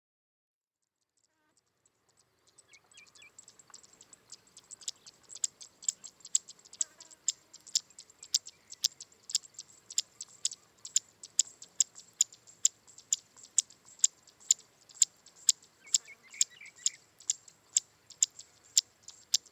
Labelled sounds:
Madagascar Cisticola (Cisticola cherina)
- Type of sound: song
- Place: La Mangrove, Toliara, Madagascar
- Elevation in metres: 0
- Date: 2015-11-08 07:05